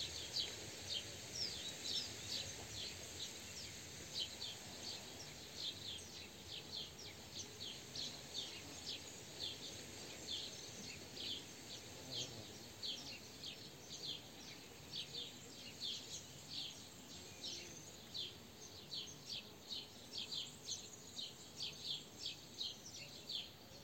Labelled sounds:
House Sparrow (Passer domesticus)
- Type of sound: song